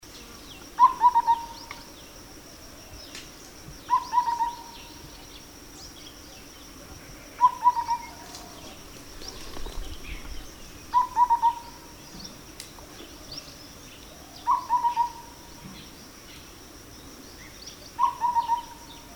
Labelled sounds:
Indian Scimitar Babbler (Pomatorhinus horsfieldii)
- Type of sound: call
- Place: PM India vansda national park
- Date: 2012-03-11 4:40